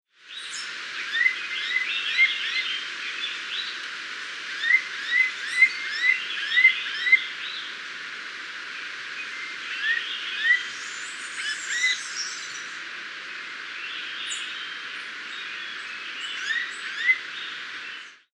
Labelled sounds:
Pale-vented Thrush (Turdus obsoletus)
- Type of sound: call
- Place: Tapantí NP, Cartago, Costa Rica
- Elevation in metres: 1250
- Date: 2010-03-16 08:40